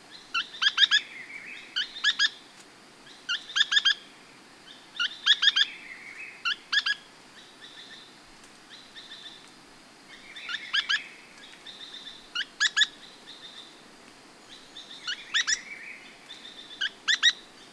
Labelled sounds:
Spix's Spinetail (Synallaxis spixi)
- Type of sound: canto